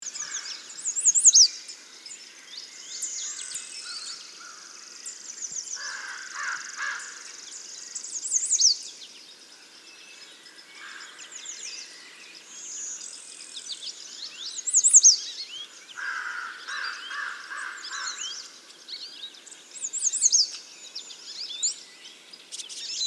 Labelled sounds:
American Redstart (Setophaga ruticilla)
- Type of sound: song
- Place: Forestville/Mystery Cave State Park, Fillmore County, Minnesota, United States
- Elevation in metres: 380
- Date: 2015-05-09 06:30
- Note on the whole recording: Singing from a tree in open area in campground